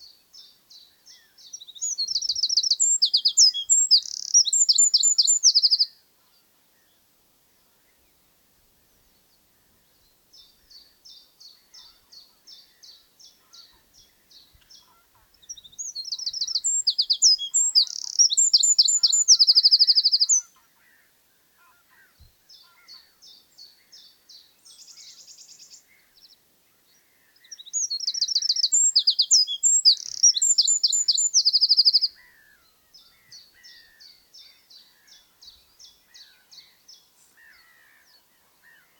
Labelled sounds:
Eurasian Wren (Troglodytes troglodytes)
- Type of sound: song